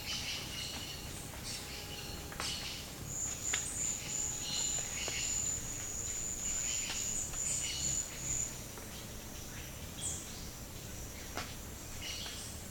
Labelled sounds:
Short-billed Honeycreeper (Cyanerpes nitidus)